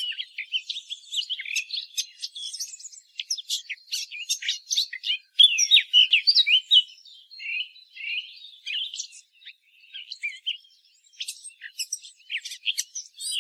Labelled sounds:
Eurasian Blackcap (Sylvia atricapilla)
- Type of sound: song